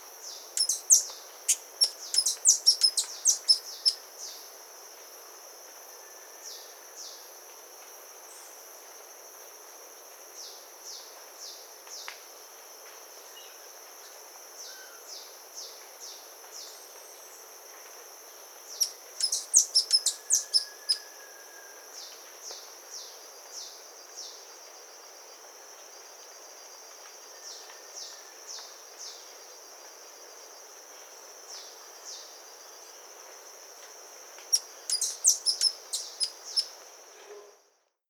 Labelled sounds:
Golden-tailed Sapphire (Chrysuronia oenone)
- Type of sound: song
- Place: Napo: V.Sumaco: 1 km S "Wild Sumaco Lodge", Ecuador
- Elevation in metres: 1500
- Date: 2017-10-17 17:00